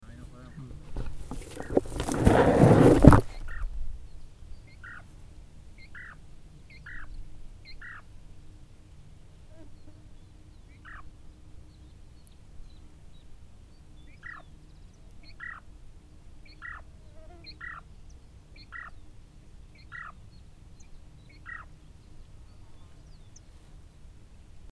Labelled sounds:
Dot-winged Crake (Laterallus spiloptera)
- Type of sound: song
- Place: Rio Luján (Reserva Otamendi), Campana, Prov. Buenos Aires, Argentina
- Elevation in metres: 18
- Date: 2010-10-10 13:48